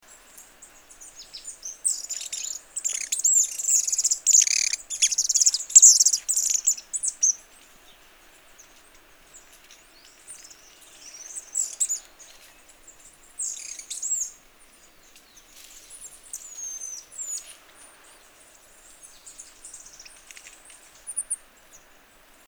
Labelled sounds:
Unstreaked Tit-Tyrant (Uromyias agraphia)
- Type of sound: call
- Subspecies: squamiger
- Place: Apalla-Andamarca Road, Junin, Peru
- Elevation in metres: 2800
- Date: 2011-09-30 11:10
- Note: natural vocalization; calls from a pair of birds in a mixed flock